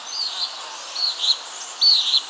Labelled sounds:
Pallid Swift (Apus pallidus)
- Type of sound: flight call
- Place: Port-Vendres, Pyrénées-Orientales, Occitanie, France
- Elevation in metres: 50
- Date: 2018-05-20 06:30